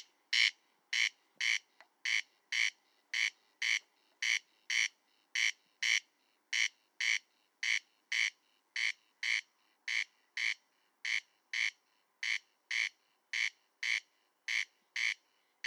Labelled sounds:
Corn Crake (Crex crex)
- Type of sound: song